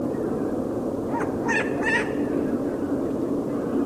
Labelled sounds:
Long-eared Owl (Asio otus)
- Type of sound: call
- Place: Driel, Overbetuwe, Gelderland, Netherlands
- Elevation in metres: 10
- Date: 2017-12-15 02:05